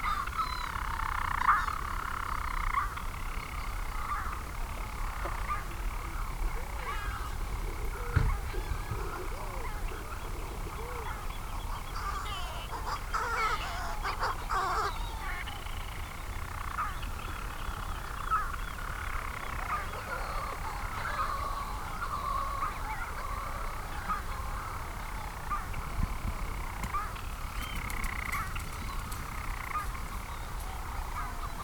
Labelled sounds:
Manx Shearwater (Puffinus puffinus)